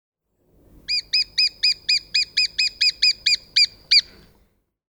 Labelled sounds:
Lesser Spotted Woodpecker (Dryobates minor)
- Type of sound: call
- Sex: male
- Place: Rotlia Stange, County of Hedmark, Norway
- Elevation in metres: 150
- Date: 2013-10-13 14:00